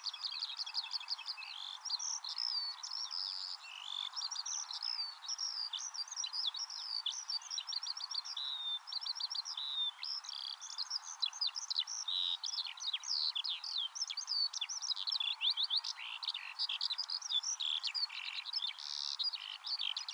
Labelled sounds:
Eurasian Skylark (Alauda arvensis)
- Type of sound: song